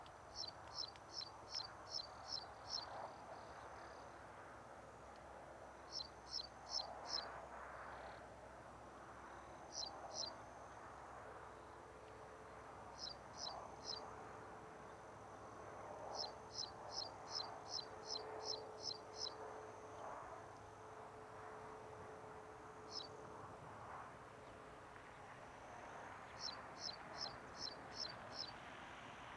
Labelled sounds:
Graceful Prinia (Prinia gracilis)
- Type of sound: call, song
- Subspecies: hufufae
- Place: Juatha, Al-Ahsa, Eastern Province, Saudi Arabia
- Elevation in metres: 120
- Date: 2021-11-26 08:30